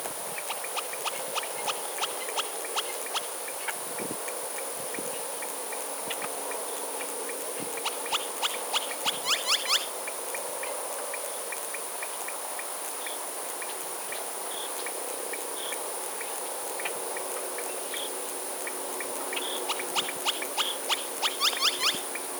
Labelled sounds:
Great-tailed Grackle (Quiscalus mexicanus)
- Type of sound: call, song
- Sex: male
- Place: Privanzas Los Mochis Ahome, Sinaloa, Mexico
- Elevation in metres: 10
- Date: 2019-09-22 08:00
- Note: moto g5 plus con app Recforge II